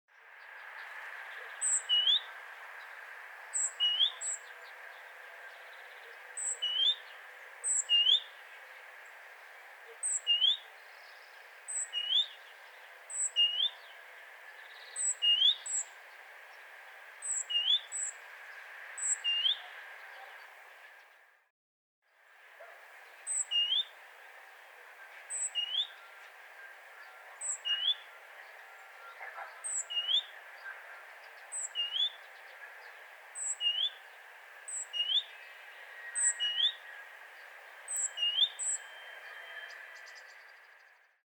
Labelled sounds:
Great Tit (Parus major)
- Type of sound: call
- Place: Mława (near Mlawa), Mława County, Masovian Voivodeship, Poland
- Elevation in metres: 140
- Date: 2016-03-03 12:00